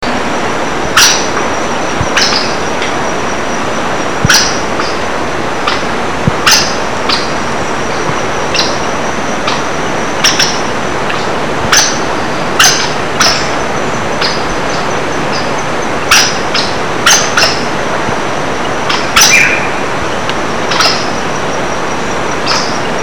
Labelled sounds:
Saffron Toucanet (Pteroglossus bailloni)
- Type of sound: call
- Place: Reserva Ecológica de Guapiaçu, RJ, Brazil
- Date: 2007-06-26 13:35